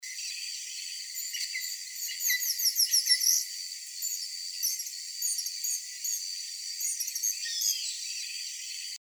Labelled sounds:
Variegated Flycatcher (Empidonomus varius)
- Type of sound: song
- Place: Finca San Jorge, Morelia/Caquetá, Colombia
- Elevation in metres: 240
- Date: 2020-10-04 08:30